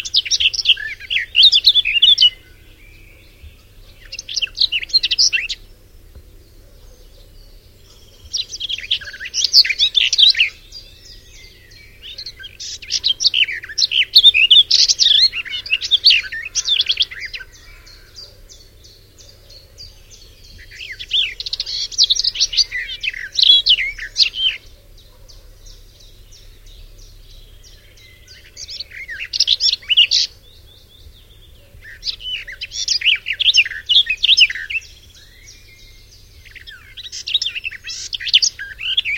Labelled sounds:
Garden Warbler (Sylvia borin)
- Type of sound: song